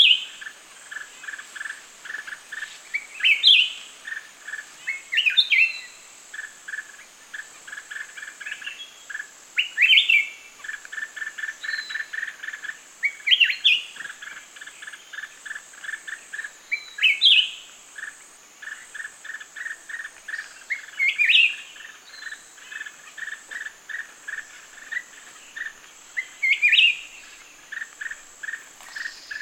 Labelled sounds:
Black-crested Bulbul (Rubigula flaviventris)